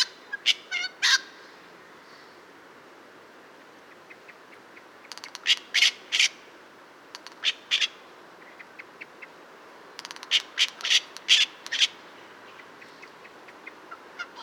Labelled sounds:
Little Wattlebird (Anthochaera chrysoptera)
- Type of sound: song